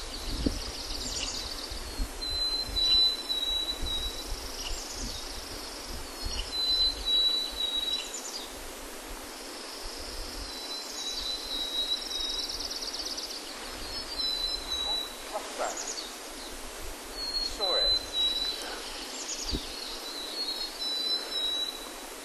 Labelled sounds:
Mountain Chickadee (Poecile gambeli)